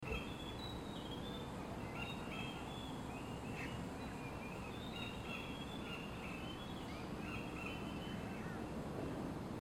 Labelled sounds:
Mangrove Gerygone (Gerygone levigaster)
- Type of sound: song
- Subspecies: cantator
- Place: Tweed Heads South, New South Wales, Australia
- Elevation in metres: 0
- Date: 2014-12-30 07:00
- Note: A bird calling from mangroves